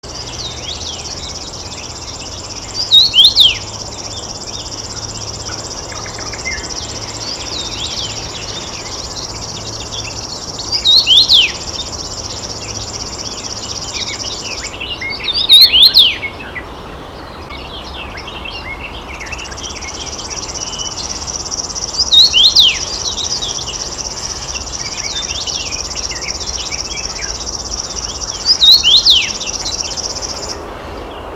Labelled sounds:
Common Rosefinch (Carpodacus erythrinus)
- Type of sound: song
- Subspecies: erythrinus
- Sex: male
- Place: Cheboksary, gorod Cheboksary, Chuvashskaya Respublika, Russian Federation
- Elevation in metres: 70
- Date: 2015-06-04 14:00